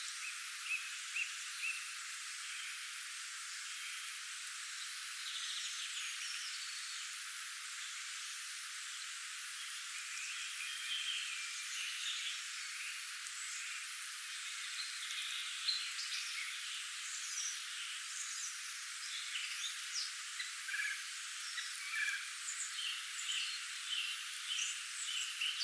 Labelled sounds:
Black Woodpecker (Dryocopus martius)
- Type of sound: song